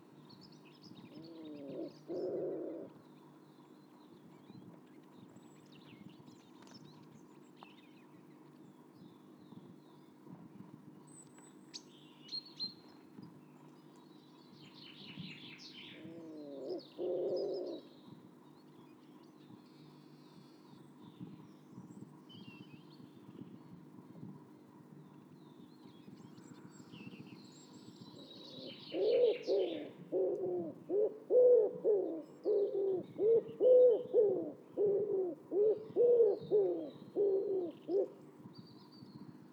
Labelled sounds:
Common Wood Pigeon (Columba palumbus)
- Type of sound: call, song
- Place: Norsbo, Falun, Dalarna, Sweden
- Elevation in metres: 140
- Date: 1979-04-22 04:45
- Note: Grunting and one song phrase from a bird inside a spruce in the forest. Cold and foggy weather. The recording has been filtered. (Old tape recording.)